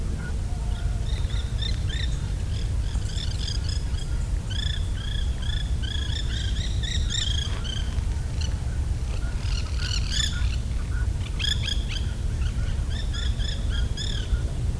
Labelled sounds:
White Woodpecker (Melanerpes candidus)
- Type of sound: flight call, song
- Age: adult
- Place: Sede campestre da ADUFG, Hidrolândia, Goiás, Brazil
- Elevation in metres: 750
- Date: 2023-06-30 7:16
- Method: in the hand